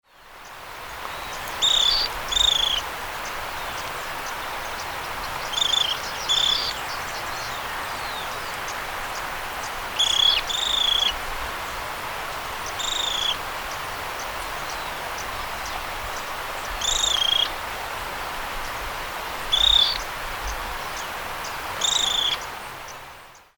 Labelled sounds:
Southern Beardless Tyrannulet (Camptostoma obsoletum)
- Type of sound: call
- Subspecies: sclateri
- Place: Loja: 2 km E Cariamanga, Ecuador
- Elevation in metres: 2000